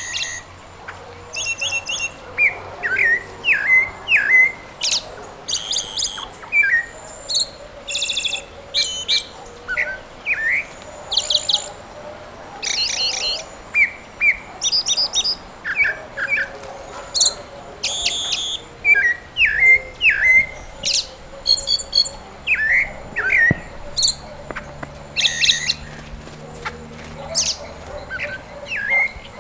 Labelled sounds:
Spectacled Thrush (Turdus nudigenis)
- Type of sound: song